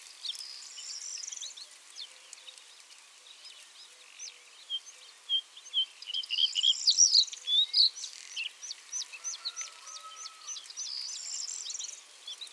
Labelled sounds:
Bluethroat (Luscinia svecica)
- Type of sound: song